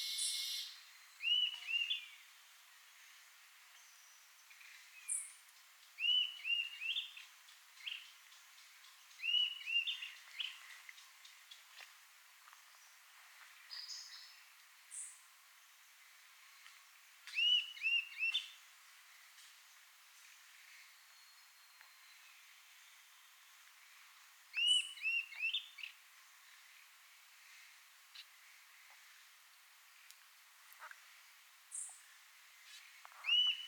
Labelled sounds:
Yungas Tyrannulet (Phyllomyias weedeni)